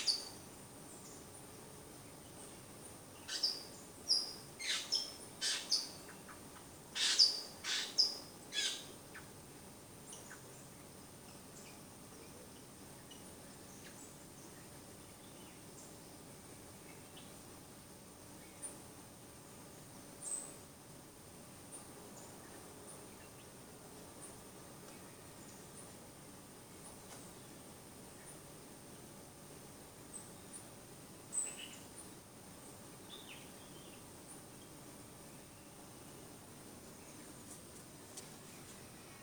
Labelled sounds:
Hair-crested Drongo (Dicrurus hottentottus)
- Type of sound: song